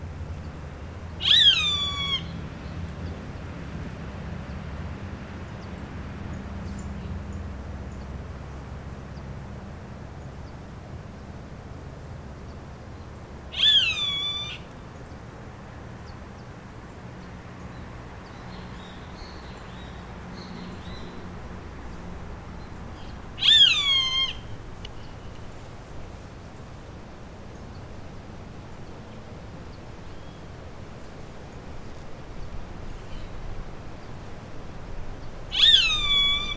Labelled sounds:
Roadside Hawk (Rupornis magnirostris)
- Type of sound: call
- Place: BUS - (0931) (near Punta del Este), Maldonado, Maldonado Department, Uruguay
- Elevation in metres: 10
- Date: 2015-06-12 14:35